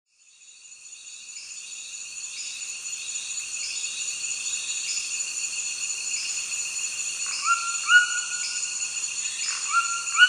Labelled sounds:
White-throated Toucan (Ramphastos tucanus)
- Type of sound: call
- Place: Tambopata Research Center, Madre de Dios, Peru
- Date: 2017-11-18